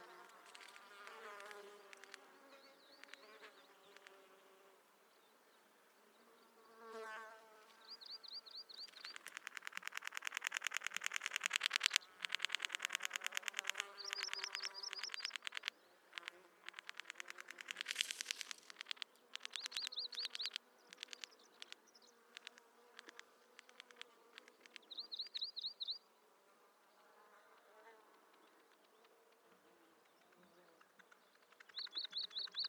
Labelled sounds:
Brown Bush Warbler (Locustella luteoventris)
- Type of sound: song